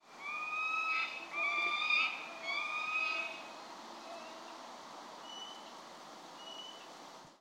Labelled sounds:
Peregrine Falcon (Falco peregrinus)
- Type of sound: call
- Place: Lycksele Municipality, Västerbottens län, Sweden
- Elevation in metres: 220
- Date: 2020-06-18 16:00